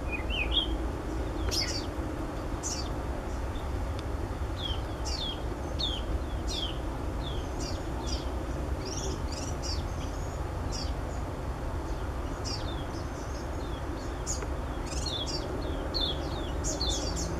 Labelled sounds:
Cape White-eye (Zosterops virens)
- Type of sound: call